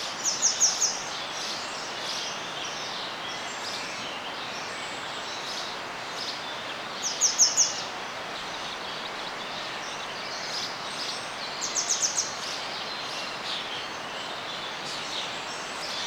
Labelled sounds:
Grey Wagtail (Motacilla cinerea)
- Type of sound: song